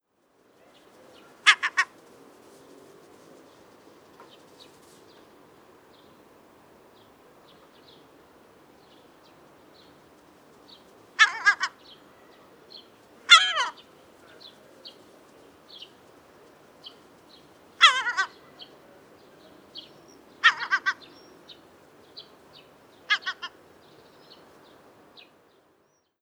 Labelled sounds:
European Herring Gull (Larus argentatus)
- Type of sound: flight call
- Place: Tartu, Tartu City, Tartu maakond, Estonia
- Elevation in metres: 70
- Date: 2021-06-10 19:00